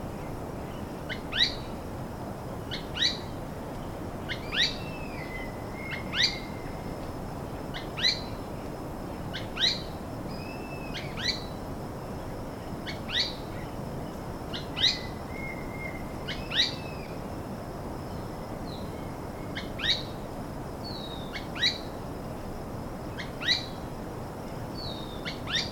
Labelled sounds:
Azara's Spinetail (Synallaxis azarae)